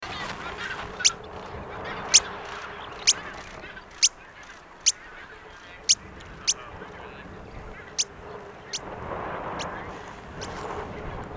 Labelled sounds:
Cut-throat Finch (Amadina fasciata)
- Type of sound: call
- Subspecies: alexanderi
- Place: Aledeghe WIldlife Reserve, Ethiopia
- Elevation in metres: 800
- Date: 2014-12-26 08:40
- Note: calls from one of a pair of birds perched fairly high in a long tree in an open, overgrazed plain. Lots of wind noise and some talking in the background of this cut